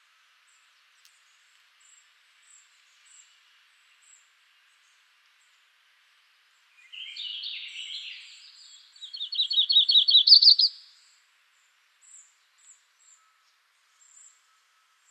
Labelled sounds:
Audubon's Warbler (Setophaga auduboni)